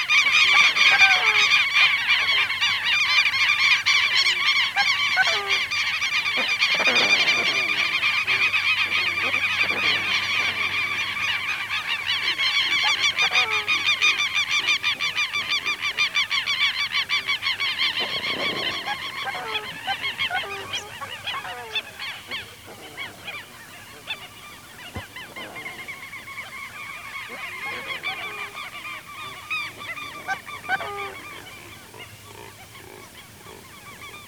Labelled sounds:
Southern Lapwing (Vanellus chilensis)
- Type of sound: flight call